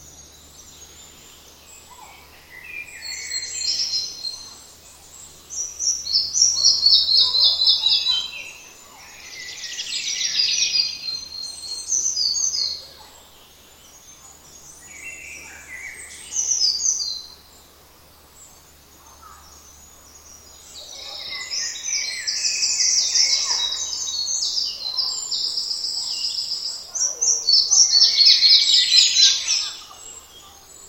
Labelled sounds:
Red-breasted Flycatcher (Ficedula parva)
- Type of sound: song
- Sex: male
- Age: juvenile
- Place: Tidaholm, Tidaholm Municipality, Västra Götalands län, Sweden
- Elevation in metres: 150
- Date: 2023-06-20 11:15